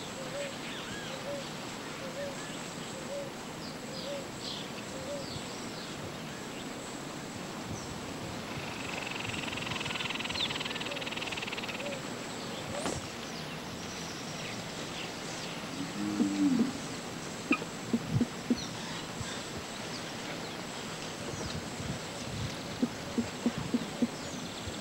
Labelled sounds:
Paint-billed Crake (Neocrex erythrops)
- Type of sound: song